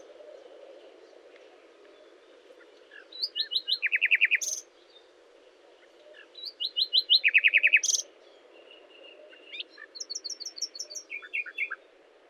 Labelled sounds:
Common Nightingale (Luscinia megarhynchos)
- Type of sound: song